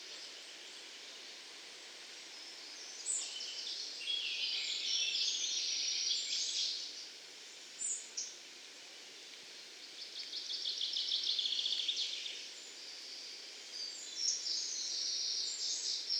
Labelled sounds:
Spotted Flycatcher (Muscicapa striata)
- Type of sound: call, song
- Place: Ville-d'Avray, Hauts-de-Seine, Île-de-France, France
- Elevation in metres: 130
- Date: 2020-05-17 08:00